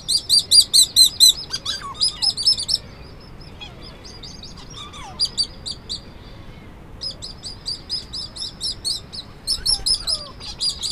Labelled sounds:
Black-winged Petrel (Pterodroma nigripennis)
- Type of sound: flight call